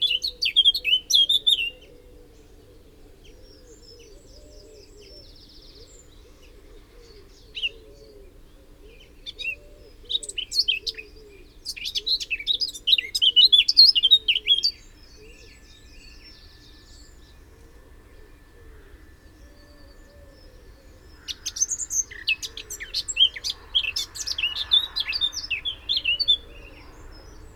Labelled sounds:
Eurasian Blackcap (Sylvia atricapilla)
- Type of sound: song